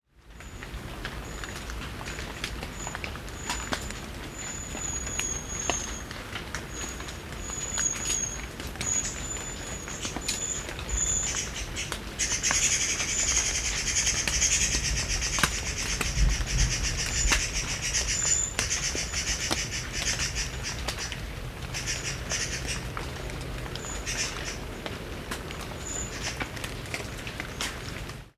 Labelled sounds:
Rufous Sibia (Heterophasia capistrata)
- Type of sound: call
- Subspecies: nigriceps
- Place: Shivapuri National Park, Kathmandu, Bagmati Province, Nepal
- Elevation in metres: 2400
- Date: 2023-03-13 17:00